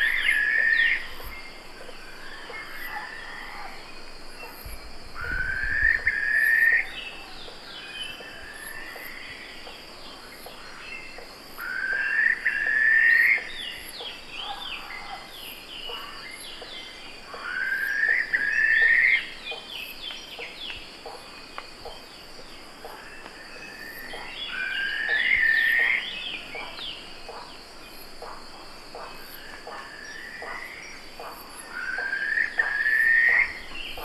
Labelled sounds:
Black-faced Pitta (Pitta anerythra)
- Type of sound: song